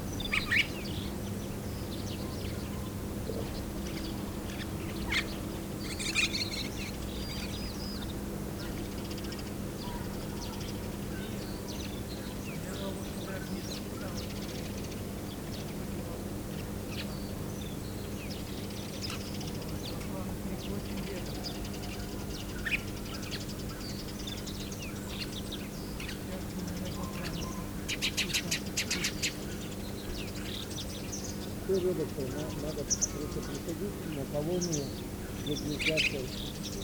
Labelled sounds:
Chestnut-cheeked Starling (Agropsar philippensis)